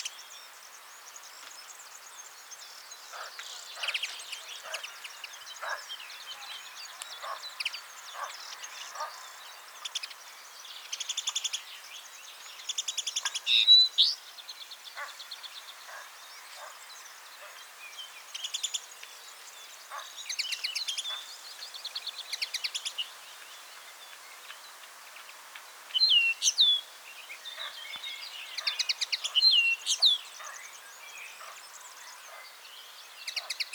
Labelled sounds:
Common Linnet (Linaria cannabina)
- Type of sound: song